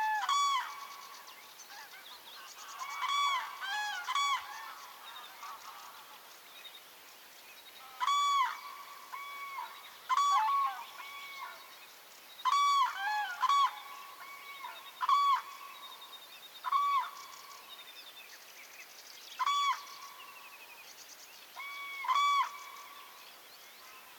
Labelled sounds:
Common Crane (Grus grus)